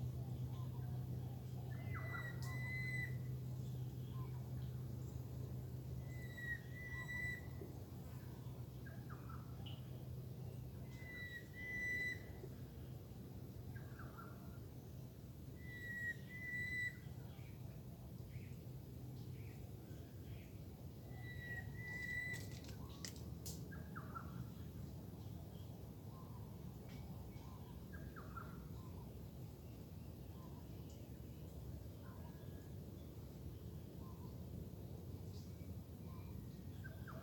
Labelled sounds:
Mangrove Robin (Peneothello pulverulenta)
- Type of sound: song